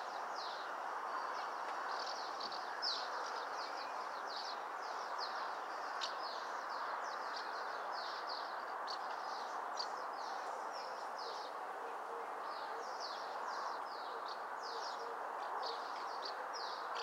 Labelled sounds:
Common House Martin (Delichon urbicum)
- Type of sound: flight call